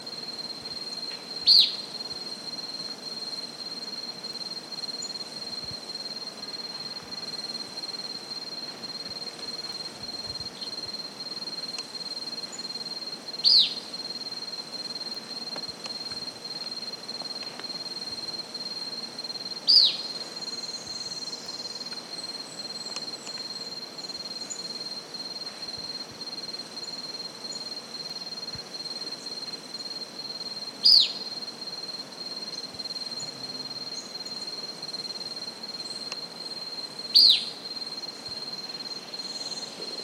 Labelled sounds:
Tepui Elaenia (Elaenia olivina)
- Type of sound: call
- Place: Upper escalera, Bolivar, Venezuela
- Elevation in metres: 1000
- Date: 2002-07-27 06:30
- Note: ID certainty 100%. (Archiv. tape 154 side A track 12 seq. A)